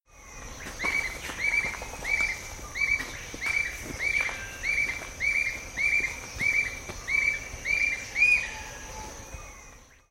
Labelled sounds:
Bright-rumped Attila (Attila spadiceus)
- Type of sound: song
- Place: La Escalera, Bolívar, Venezuela
- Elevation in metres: 1400
- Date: 2015-02-01 00:00